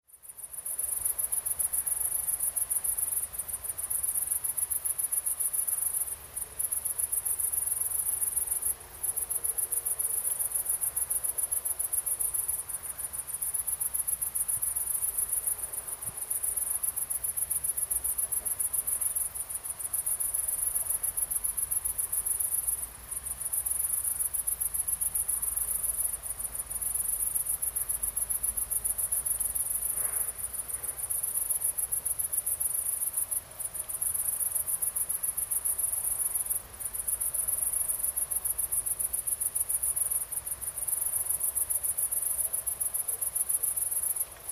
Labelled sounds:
Great Green Bush-cricket (Tettigonia viridissima)
- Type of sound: song
- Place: Turzyn, Mazowieckie Voivodeship, Poland
- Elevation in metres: 80
- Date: 2019-08-17 22:00
- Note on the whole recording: Habitat: meadows in river valley